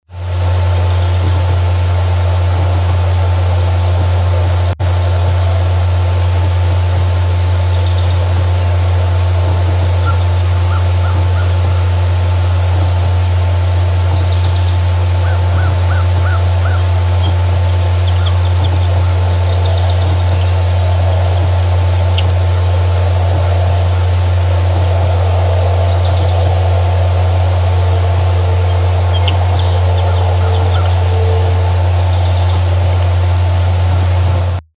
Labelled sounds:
Grasshopper Sparrow (Ammodramus savannarum)
- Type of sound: song
- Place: The Shack, North of Port Hope, Ontario, Canada
- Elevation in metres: 210
- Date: 2011-07-05 5:45
- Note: Very quiet and high pitched! Not seen well. Alfalfa field with lots of other plants